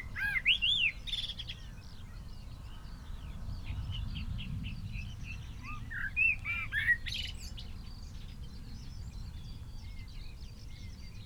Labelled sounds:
Common Blackbird (Turdus merula)